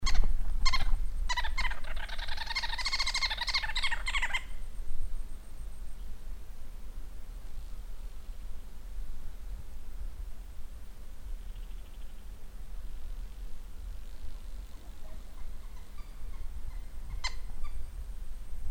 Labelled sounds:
Green Wood Hoopoe (Phoeniculus purpureus)
- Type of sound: call
- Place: Mpala Safari Lodge, South Africa
- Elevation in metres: 360
- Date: 2018-11-11 16:10